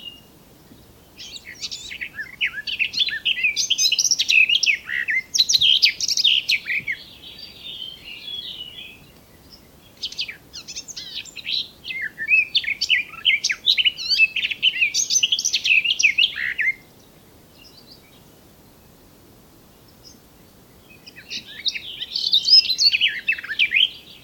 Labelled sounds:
Garden Warbler (Sylvia borin)
- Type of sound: song